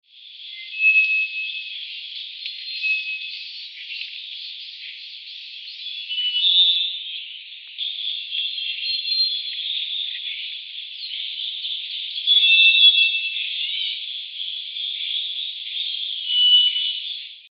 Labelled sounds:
Varied Solitaire (Myadestes coloratus)
- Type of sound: song
- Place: Cerro Chucanti, Darien Province, Panama
- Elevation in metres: 1200
- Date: 2005-06-16